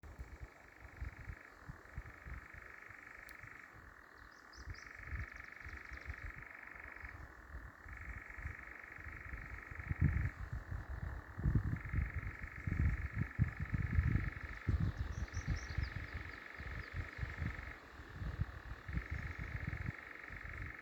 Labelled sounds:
European Nightjar (Caprimulgus europaeus)
- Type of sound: song
- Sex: male
- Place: Karlsvik, Obbola, Västerbottens län, Sweden
- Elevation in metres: 0
- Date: 2020-06-29 21:00
- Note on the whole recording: Habitat: mixed forest with spruce, aspen and birches. Thick underbrush and a large deforestation nearby